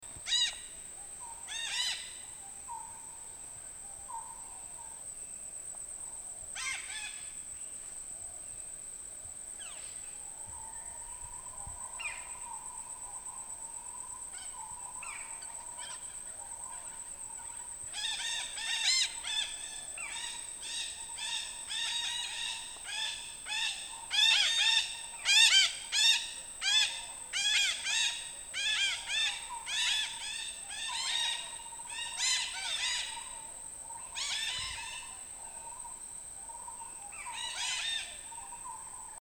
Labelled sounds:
Red-breasted Parakeet (Psittacula alexandri)
- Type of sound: call
- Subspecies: fasciata
- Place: Sangkrous Preychheu Community Forest, Cambodia
- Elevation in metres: 60
- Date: 2010-11-13 10:20
- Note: some perched and 2-3 flying by during the recording